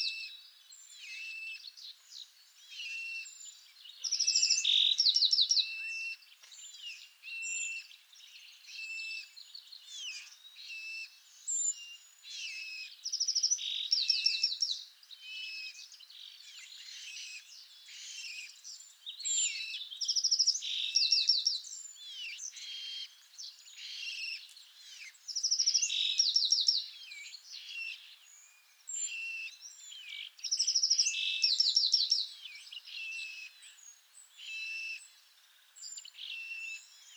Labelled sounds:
Hepatic Tanager (Piranga hepatica)
- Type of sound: begging call